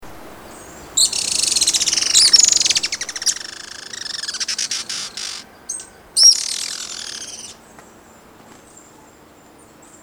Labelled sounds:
Juan Fernandez Firecrown (Sephanoides fernandensis)
- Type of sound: call
- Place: Juan Fernández, Valparaiso, Región de Valparaíso, Chile
- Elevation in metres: 460
- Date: 2016-11-20 10:30